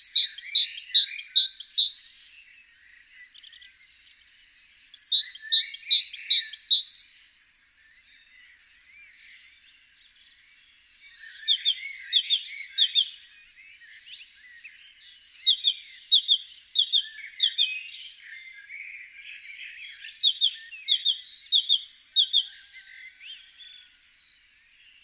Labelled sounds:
Great Tit (Parus major)
- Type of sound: song